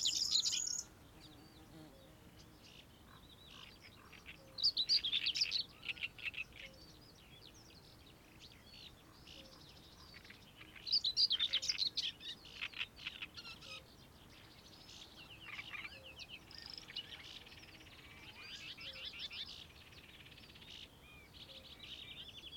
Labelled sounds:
Common Whitethroat (Curruca communis)
- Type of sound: song